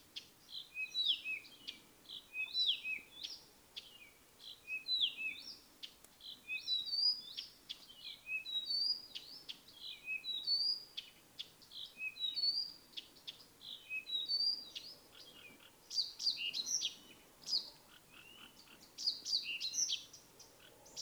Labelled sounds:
Blyth's Reed Warbler (Acrocephalus dumetorum)
- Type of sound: song